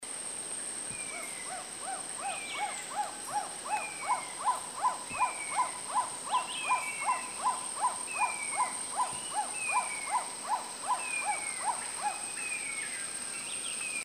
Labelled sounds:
Black-tailed Trogon (Trogon melanurus)
- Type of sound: song
- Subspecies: melanurus
- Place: Brazil Almeirim/Pará, Brazil
- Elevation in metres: 80
- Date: 2011-08-19 16:30